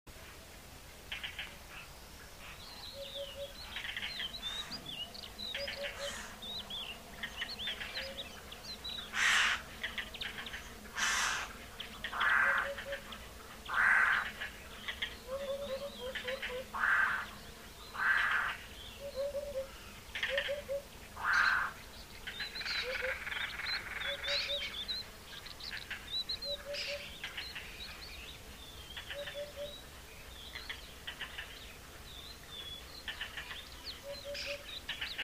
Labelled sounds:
Eurasian Hoopoe (Upupa epops)
- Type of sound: call
- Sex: female, male
- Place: la lantejuela, sevilla, andalucía, Spain
- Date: 2016-04-07
- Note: El lugar es un mosaico de barbechos, trigales y olivar de secano salpicado por algún arroyo y laguna